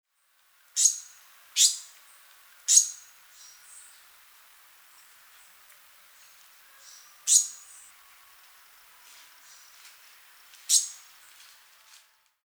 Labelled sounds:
Black-cheeked Gnateater (Conopophaga melanops)
- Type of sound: call
- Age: adult
- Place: Sertão do Cantagalo, Angra dos Reis, RJ, Brazil
- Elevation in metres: 130
- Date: 2021-07-16 11:04